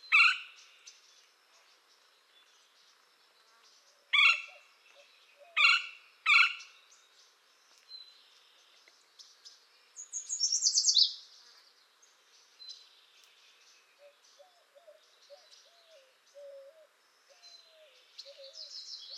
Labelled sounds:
Gila Woodpecker (Melanerpes uropygialis)
- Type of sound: call